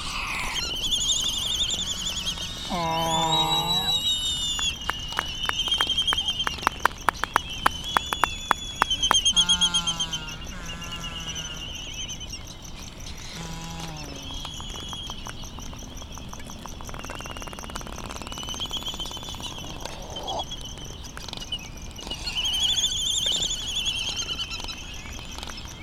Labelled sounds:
Laysan Albatross (Phoebastria immutabilis)